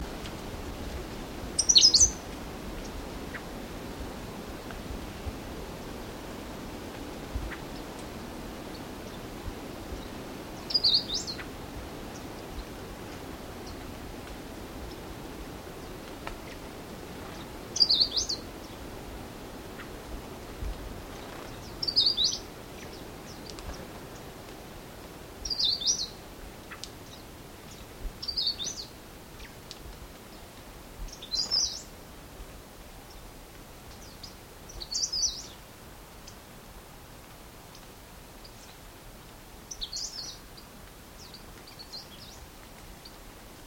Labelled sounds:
Timor Leaf Warbler (Phylloscopus presbytes)
- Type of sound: call
- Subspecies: presbytes
- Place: Timor Barat, Gunung Mutis, Indonesia
- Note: Previously published on AVoCet as AV5424. Certainty: 100%. ID determined by: not specifically indicated; recordist normally sees birds recorded and indicates if any question. GPS: GoogleEarth. Recorded April 21-22, 1999